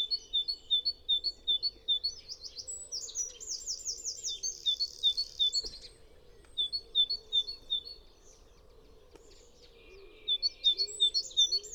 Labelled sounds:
Great Tit (Parus major)
- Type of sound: song